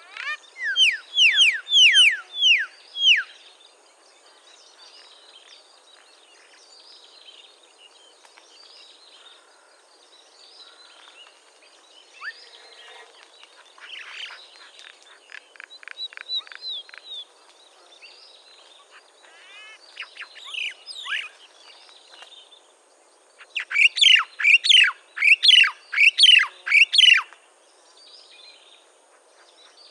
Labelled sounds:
Crested Myna (Acridotheres cristatellus)
- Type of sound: call